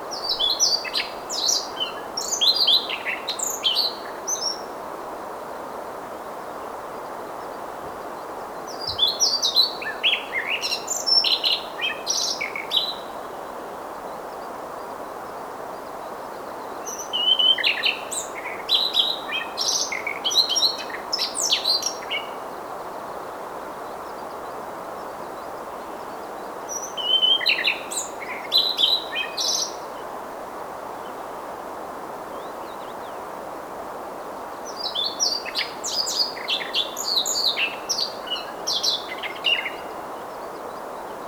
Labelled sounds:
Siberian Rubythroat (Calliope calliope)
- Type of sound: song